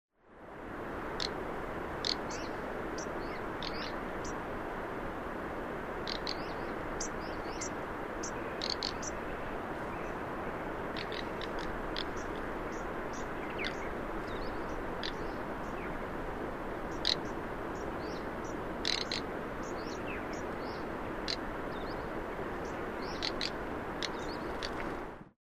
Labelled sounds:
Eversmann's Redstart (Phoenicurus erythronotus)
- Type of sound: call
- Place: Issyk Kul, Kyrgyzstan
- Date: 2023-05-21 11:00